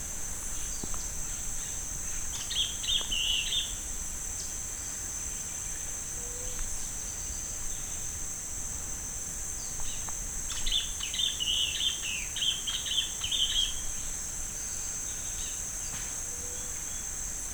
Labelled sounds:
Yellow-bellied Elaenia (Elaenia flavogaster)
- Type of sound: song